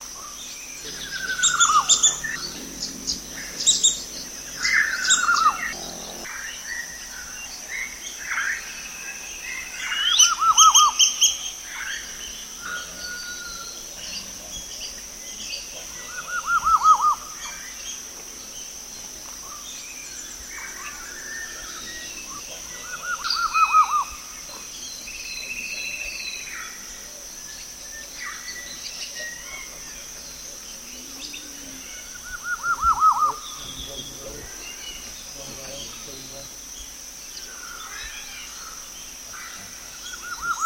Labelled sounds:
Tanimbar Oriole (Oriolus decipiens)
- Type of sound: song
- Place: Yamdena, West Maluku Tenggara, Maluku, Indonesia
- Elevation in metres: 90
- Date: 2014-10-20 08:30